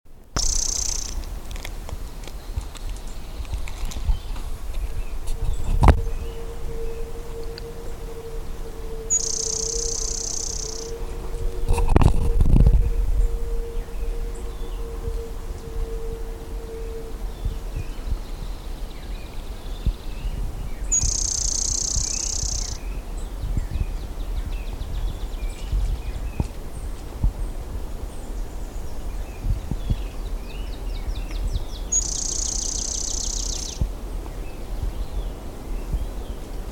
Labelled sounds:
White-sided Flowerpiercer (Diglossa albilatera)
- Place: Cerros Orientales-Quebrada La Vieja, Colombia
- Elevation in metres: 2900
- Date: 2000-05-16